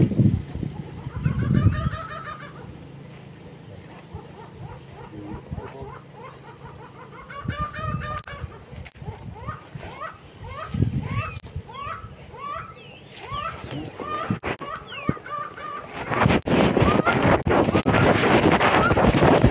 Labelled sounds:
Laughing Falcon (Herpetotheres cachinnans)
- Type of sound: song
- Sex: female, male
- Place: Cantón San José de la Montaña, La Paz, El Salvador
- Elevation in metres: 10
- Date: 2022-11-19 07:00